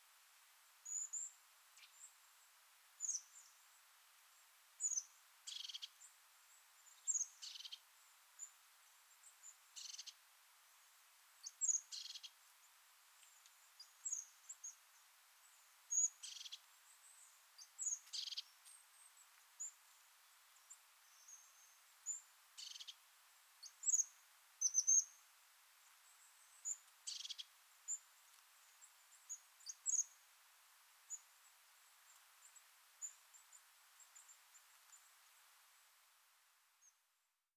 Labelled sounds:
European Crested Tit (Lophophanes cristatus)
- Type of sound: call